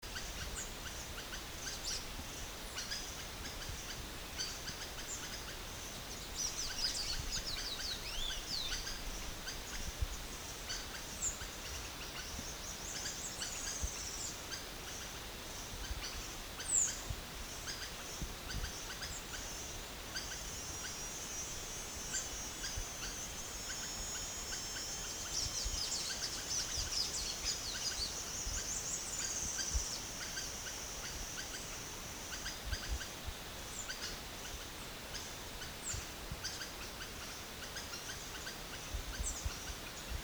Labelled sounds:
Spot-winged Wood Quail (Odontophorus capueira)
- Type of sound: alarm call
- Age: adult
- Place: São Bento do Sul, Santa Catarina, Brazil
- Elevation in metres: 600
- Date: 2020-04-25 11:00
- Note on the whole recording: APA RIO VERMELHO HUMBOLDT